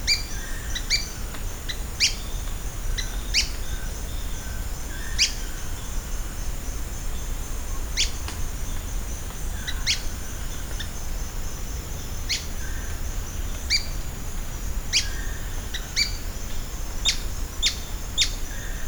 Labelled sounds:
Ochre-bellied Flycatcher (Mionectes oleagineus)
- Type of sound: song